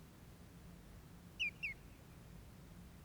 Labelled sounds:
Common Greenshank (Tringa nebularia)
- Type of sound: call
- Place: Gmina Rydzyna (near Dąbcze), leszczyński, wielkopolskie, Poland
- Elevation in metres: 90
- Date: 2019-08-27 03:45
- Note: Nocturnal recording at small water reservoir close to small city. Recorder Zoom H1